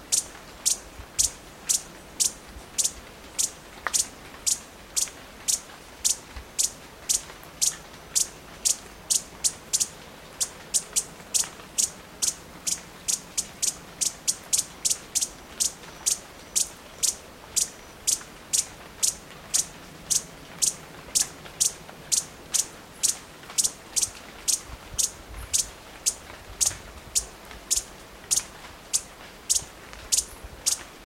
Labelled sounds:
Crowned Woodnymph (Thalurania colombica)
- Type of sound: call